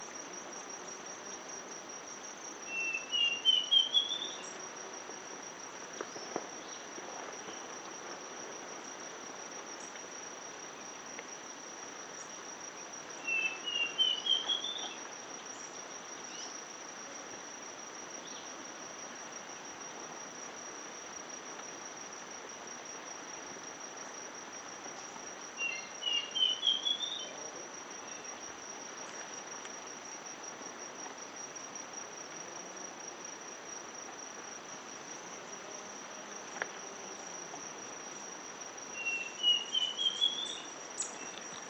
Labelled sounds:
Northern Chestnut-tailed Antbird (Sciaphylax castanea)
- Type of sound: song
- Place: Cabañas Yankuam, Zamora-Chinchipe, Ecuador
- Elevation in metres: 900
- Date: 2013-12-26 17:00
- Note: In rather nutrient poor forest along a new road